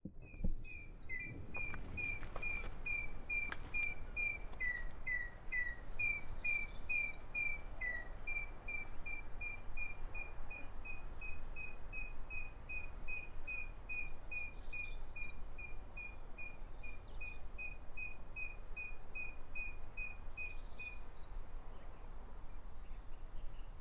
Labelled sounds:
African Grey Hornbill (Lophoceros nasutus)
- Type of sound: call
- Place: Rojal Heritage Village, Saudi Arabia
- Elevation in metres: 1100
- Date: 2022-08-21 14:00